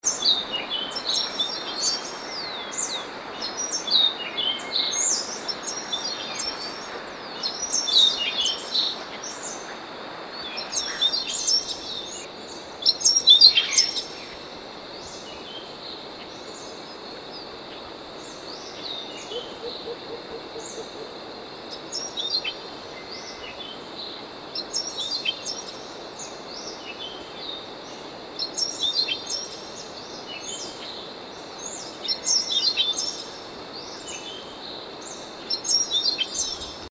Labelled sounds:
Orange-billed Nightingale-Thrush (Catharus aurantiirostris)
- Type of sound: song
- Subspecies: costaricensis
- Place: El Pelicano Lodge, Perez Zeledon, Costa Rica
- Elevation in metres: 1200
- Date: 2012-07-07